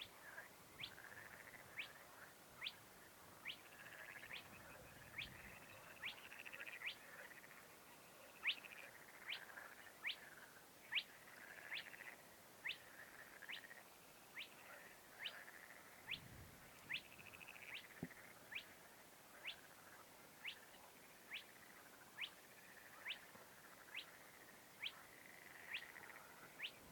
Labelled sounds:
Spotted Crake (Porzana porzana)
- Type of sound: song